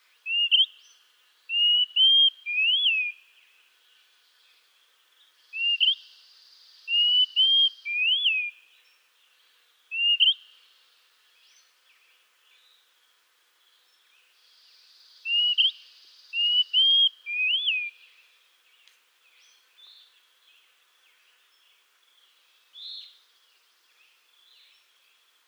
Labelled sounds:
Greater Pewee (Contopus pertinax)
- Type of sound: song